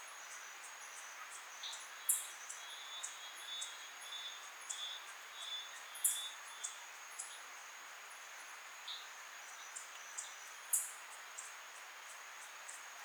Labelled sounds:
Orange-billed Sparrow (Arremon aurantiirostris)